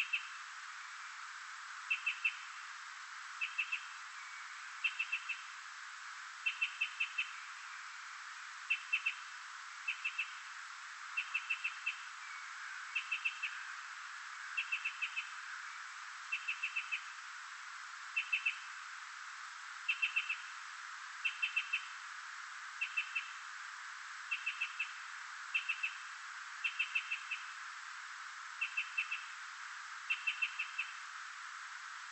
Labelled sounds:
Red Crossbill (Loxia curvirostra)
- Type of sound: call